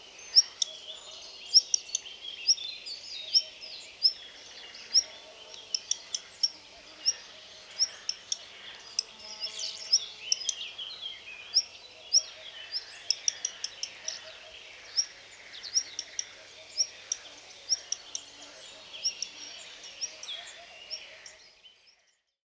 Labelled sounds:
Black Redstart (Phoenicurus ochruros)
- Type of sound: alarm call